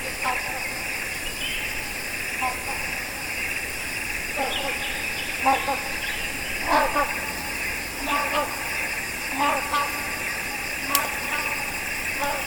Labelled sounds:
Rhinoceros Hornbill (Buceros rhinoceros)
- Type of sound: call